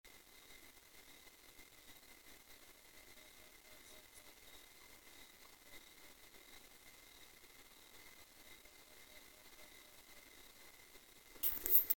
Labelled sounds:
Whiskered Screech Owl (Megascops trichopsis)
- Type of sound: song
- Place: Lagunillas, Santiago, Nuevo Leon, Mexico
- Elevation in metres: 2100
- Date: 2023-12-30 19:42